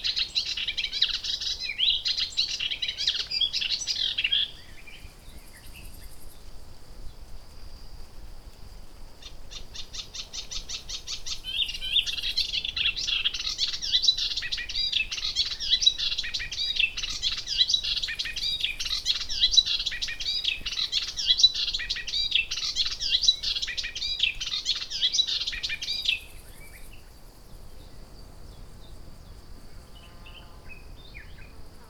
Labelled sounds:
Melodious Warbler (Hippolais polyglotta)
- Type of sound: song